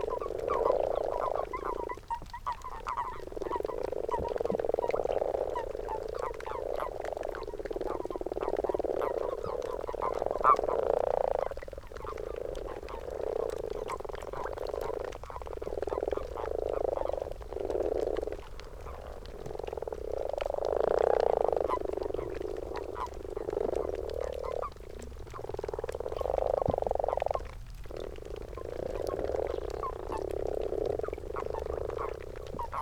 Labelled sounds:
Common Frog (Rana temporaria)
- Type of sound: advertisement call